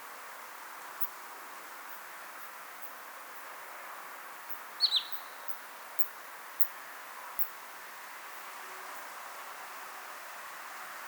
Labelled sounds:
Green Sandpiper (Tringa ochropus)
- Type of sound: aberrant, flight call, nocturnal flight call
- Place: Ida Gerhard, Netherlands
- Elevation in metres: 10
- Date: 2021-08-28 00:37